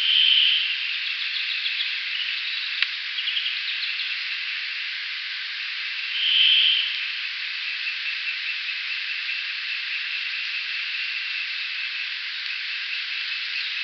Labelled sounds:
Brambling (Fringilla montifringilla)
- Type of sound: call